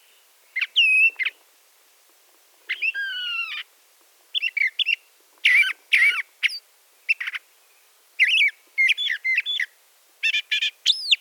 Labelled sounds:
Crissal Thrasher (Toxostoma crissale)
- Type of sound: song